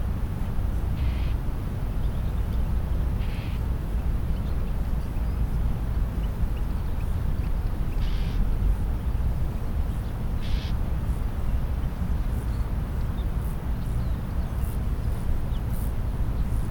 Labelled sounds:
Eurasian Reed Warbler (Acrocephalus scirpaceus)
- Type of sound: call
- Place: Piazzola elisoccorso (near Località Produttiva I), Provincia autonoma di Trento, Trentino-Alto Adige, Italy
- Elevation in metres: 220
- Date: 2021-09-18 11:10